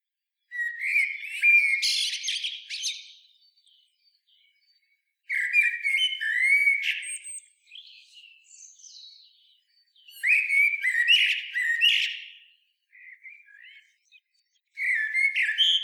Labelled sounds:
Common Blackbird (Turdus merula)
- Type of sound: song
- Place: Essen-Werden, Ruhrgebiet, Nordrhein-Westfalen, Germany
- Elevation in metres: 80
- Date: 2017-03-19 05:38